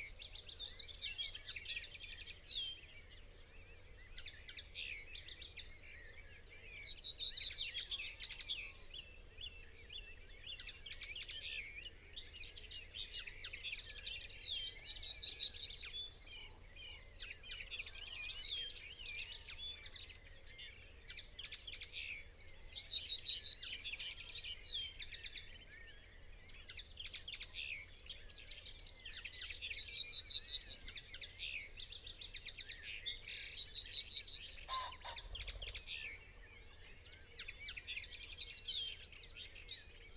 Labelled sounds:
Yellowhammer (Emberiza citrinella)
- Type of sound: song